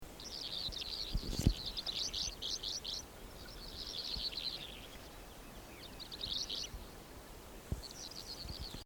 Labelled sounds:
Bimaculated Lark (Melanocorypha bimaculata)
- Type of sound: flight song
- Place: camardi, Turkey
- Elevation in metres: 1600
- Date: 2011-05-01 10:00